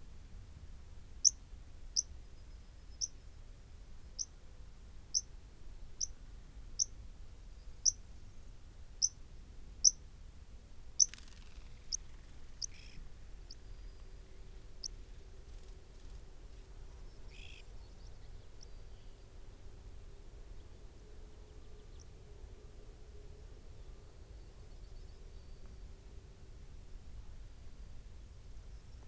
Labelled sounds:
Corn Bunting (Emberiza calandra)